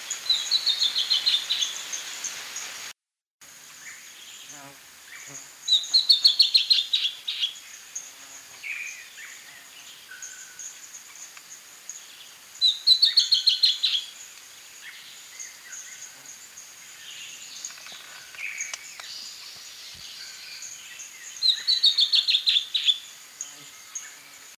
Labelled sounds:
Bertoni's Antbird (Drymophila rubricollis)
- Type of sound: song